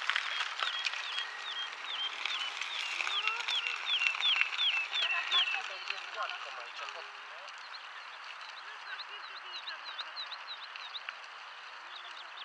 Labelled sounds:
Woodlark (Lullula arborea)
- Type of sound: song